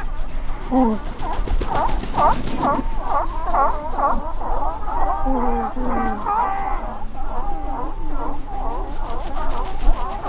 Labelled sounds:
Pelagic Cormorant (Urile pelagicus)
- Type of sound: call